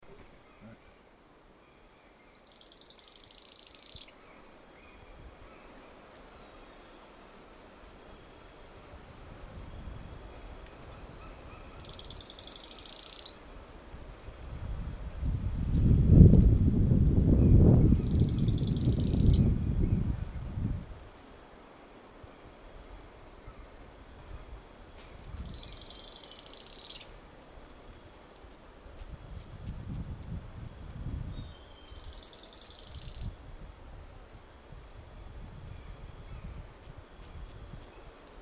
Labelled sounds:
Olive Spinetail (Cranioleuca obsoleta)
- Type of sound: song
- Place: Serra de Geral, Brazil
- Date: 2011-04-25